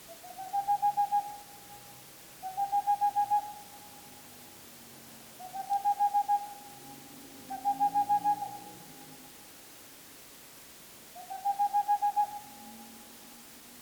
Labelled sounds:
Boreal Owl (Aegolius funereus)
- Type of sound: song